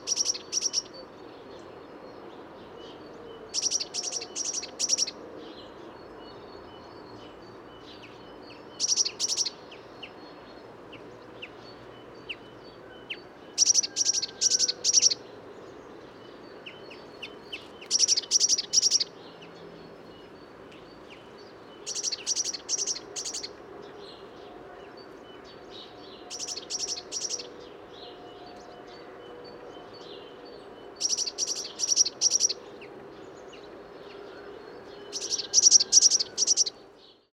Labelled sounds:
Eurasian Blue Tit (Cyanistes caeruleus)
- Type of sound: call